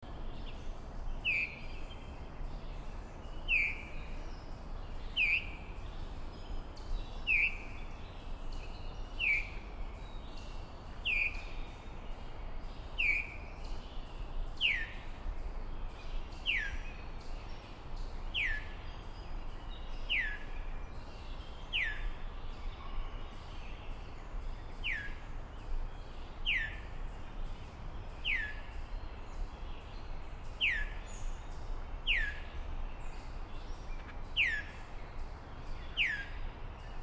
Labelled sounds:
Veery (Catharus fuscescens)
- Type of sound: call
- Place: Wissahickon Creek, Philadelphia, PA, United States
- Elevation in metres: 50
- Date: 2010-06-08